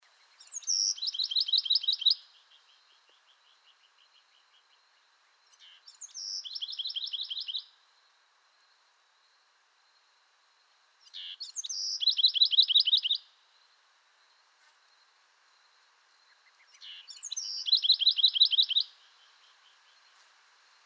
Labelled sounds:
House Wren (Troglodytes aedon)
- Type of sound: song
- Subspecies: cahooni
- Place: Mesa El Campanero, Yécora, Sonora, Mexico
- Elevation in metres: 2000
- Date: 2018-07-30 08:46
- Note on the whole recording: different from any recorded before; a rather odd, simple song